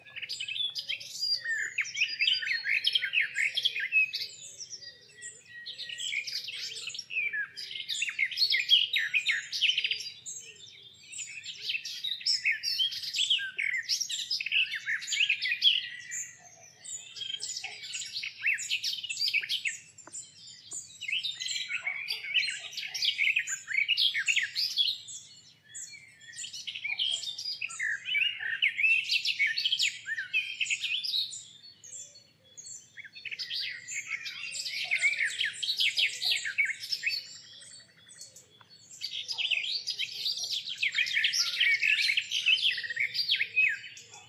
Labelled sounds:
Garden Warbler (Sylvia borin)
- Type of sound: song
- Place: Oder-Spree (near Spreenhagen), Brandenburg, Germany
- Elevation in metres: 40
- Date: 2022-05-08 04:55